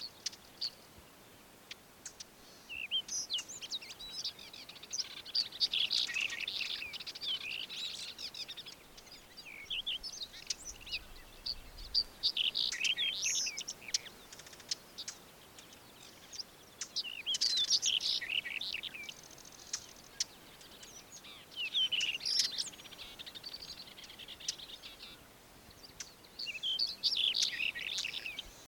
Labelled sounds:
Rufous-tailed Scrub Robin (Cercotrichas galactotes)
- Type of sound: song